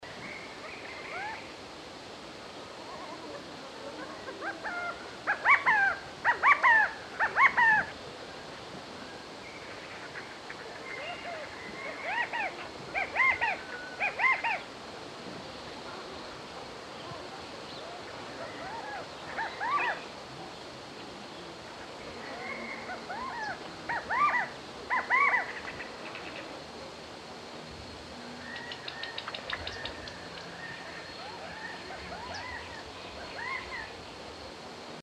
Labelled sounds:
California Quail (Callipepla californica)
- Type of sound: alarm call, subsong
- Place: Estero Margarita, Quilpué, Valparaíso., Chile
- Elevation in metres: 155
- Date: 2022-07-11 12:50
- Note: DCB 846-8